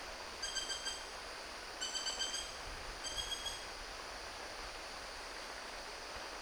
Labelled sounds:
Yellow-faced Flameback (Chrysocolaptes xanthocephalus)
- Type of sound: call
- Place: Twin Lakes, Negros Oriental, Central Visayas, Philippines
- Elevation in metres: 825
- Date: 2016-02-14 14:00